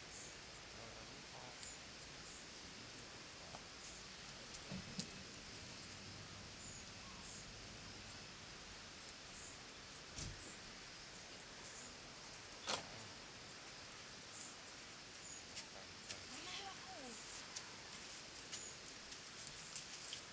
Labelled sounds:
Mediterranean Flycatcher (Muscicapa tyrrhenica)
- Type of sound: call